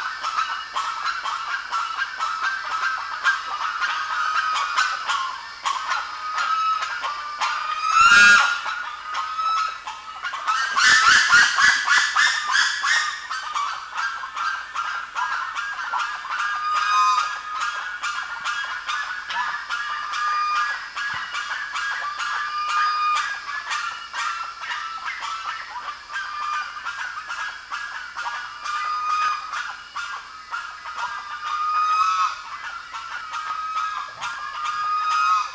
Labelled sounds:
Cauca Guan (Penelope perspicax)
- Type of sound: alarm call